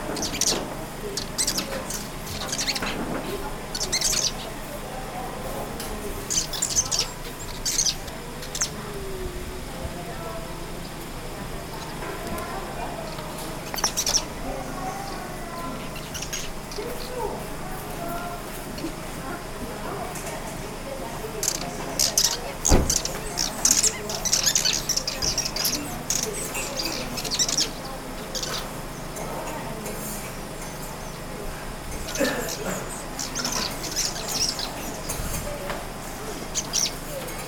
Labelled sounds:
Bornean Swiftlet (Collocalia dodgei)
- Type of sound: call